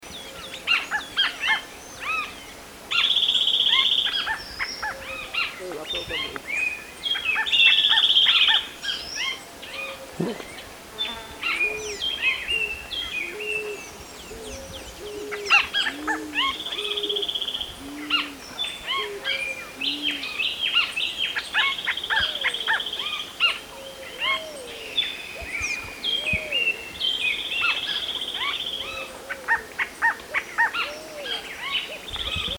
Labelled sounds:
Rio Branco Antbird (Cercomacra carbonaria)
- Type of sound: song
- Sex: male
- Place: Caracaraí, Roraima, Brazil
- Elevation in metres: 50
- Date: 2019-03-22 06:30